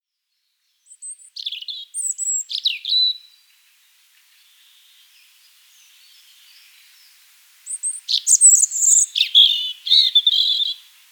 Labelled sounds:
European Robin (Erithacus rubecula)
- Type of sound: song
- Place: Staupshaugen, Levanger, Nord-Trøndelag, Norway
- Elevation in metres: 20
- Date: 2015-05-05 07:00